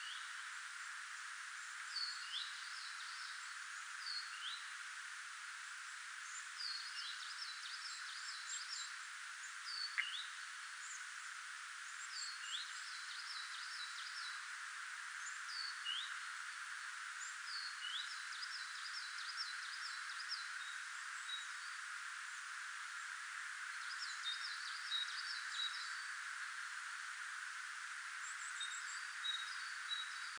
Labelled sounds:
Coal Tit (Periparus ater)
- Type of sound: song